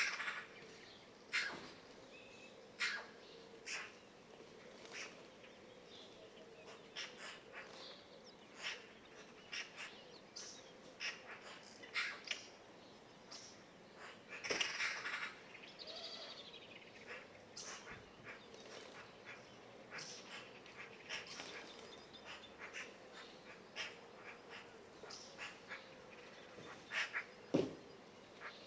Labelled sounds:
Eurasian Magpie (Pica pica)
- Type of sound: call